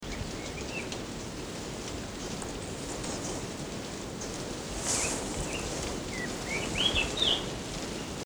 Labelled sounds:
Santa Cruz White-eye (Zosterops sanctaecrucis)
- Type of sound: song
- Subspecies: sanctaecrucis
- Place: near Lata, Nendo, Santa Cruz, Solomon Islands
- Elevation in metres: 100